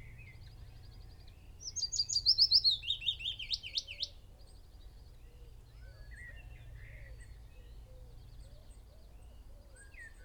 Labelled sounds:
Willow Warbler (Phylloscopus trochilus)
- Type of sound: song